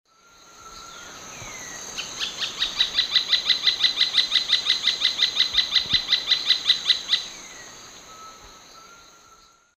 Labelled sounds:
Little Woodpecker (Veniliornis passerinus)
- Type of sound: calls
- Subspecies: agilis
- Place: Sucumbíos: Río Aguarico between Zancudococha and Lagartococha, Ecuador
- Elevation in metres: 190